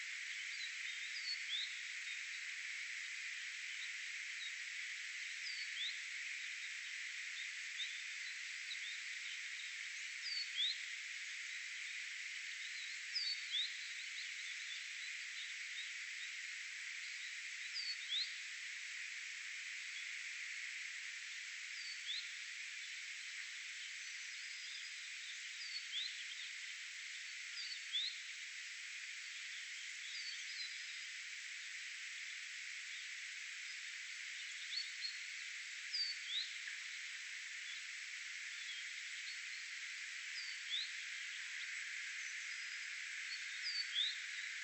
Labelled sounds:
Great Tit (Parus major)
- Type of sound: call